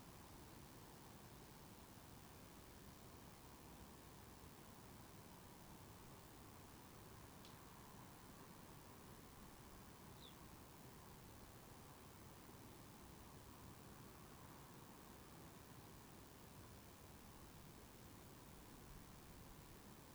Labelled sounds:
Eurasian Skylark (Alauda arvensis)
- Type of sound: flight call, nocturnal flight call
- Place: Great Britain (near Middleton), Greater Manchester, England, United Kingdom
- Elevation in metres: 110
- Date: 2021-02-23 01:00
- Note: Fade in and Fade out added but otherwise this is an unmodified Nocturnal Recording. Equipment Used: Tascam Dr05Linear PCM Recorder - Dish and external microphone from Parabolic Microphone, Cheshire, UK Location is Suburban and not far from the M60 Motorway